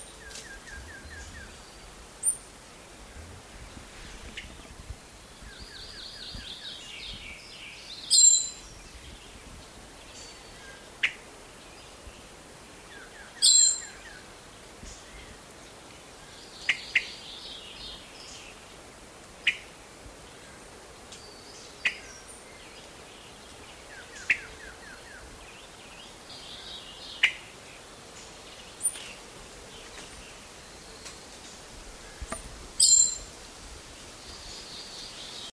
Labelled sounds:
Blacksmith Thrush (Turdus subalaris)